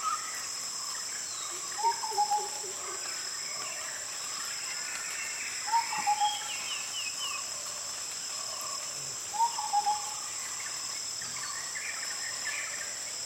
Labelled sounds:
Indian Scimitar Babbler (Pomatorhinus horsfieldii)
- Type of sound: duet